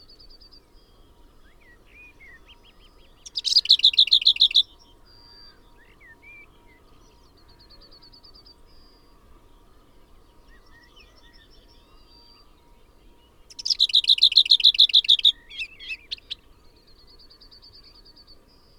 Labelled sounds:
Lesser Whitethroat (Curruca curruca)
- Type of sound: song